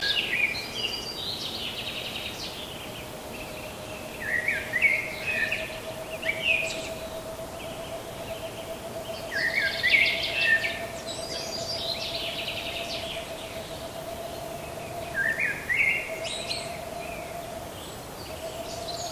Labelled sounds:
Boreal Owl (Aegolius funereus)
- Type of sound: song
- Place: Kojšovská hoľa, Erika, Slovakia
- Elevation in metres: 1130
- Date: 2011-04-04 5:24
- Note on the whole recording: first call is 15 second long, more times during the day cal 4 different males in this area of 1700ha monitoring square, cut from long term acoustic monitoring olympus DM550